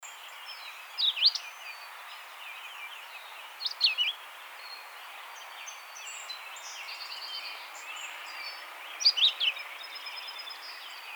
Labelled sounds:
Philadelphia Vireo (Vireo philadelphicus)
- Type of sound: song
- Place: Jon J Duerr Forest Preserve, Kane County, Illinois, United States
- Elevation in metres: 220
- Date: 2016-05-20 06:42